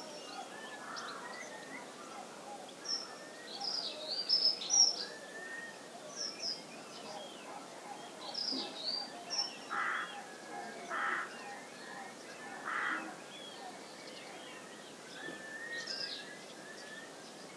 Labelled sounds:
Dunnock (Prunella modularis)